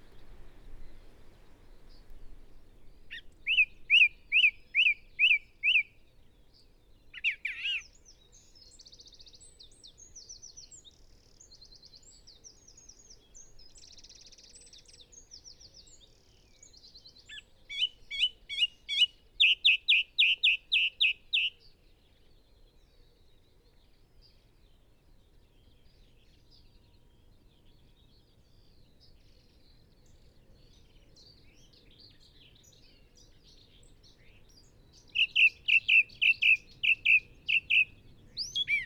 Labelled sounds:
Song Thrush (Turdus philomelos)
- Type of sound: song